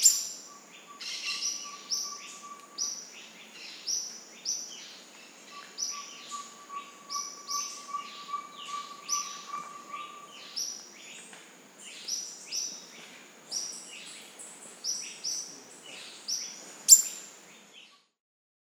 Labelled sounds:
Yellow-olive Flatbill (Tolmomyias sulphurescens)
- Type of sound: song